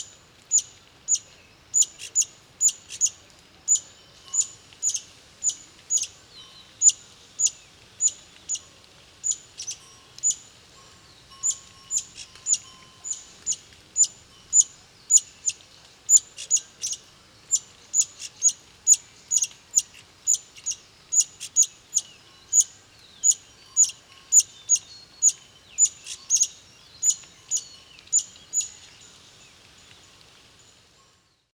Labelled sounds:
Streaked Laughingthrush (Trochalopteron lineatum)
- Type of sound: call